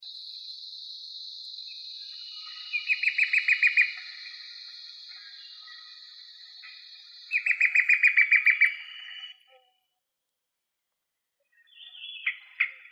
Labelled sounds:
White-flanked Antwren (Myrmotherula axillaris)
- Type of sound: song
- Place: Cristalino Lodge, Alta Floresta, MT, Brazil
- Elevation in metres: 300
- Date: 2010-08-31 10:59
- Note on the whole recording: 2 short disturbing noises removed, 'ID' of guide on tape